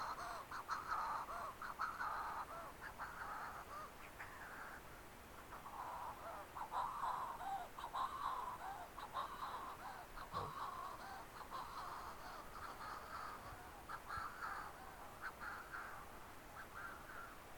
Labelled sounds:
Manx Shearwater (Puffinus puffinus)
- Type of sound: song